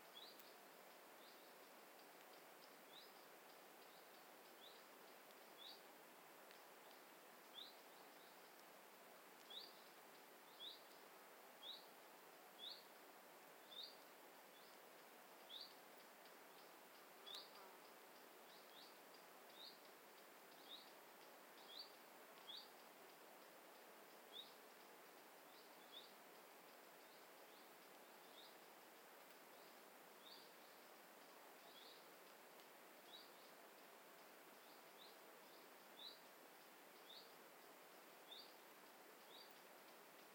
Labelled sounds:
Common Chiffchaff (Phylloscopus collybita)
- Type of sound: call